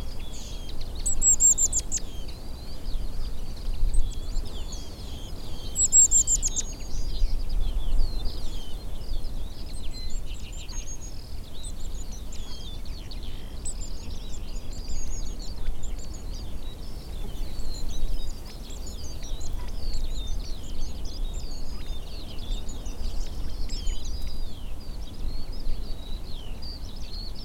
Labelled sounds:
Long-tailed Tit (Aegithalos caudatus)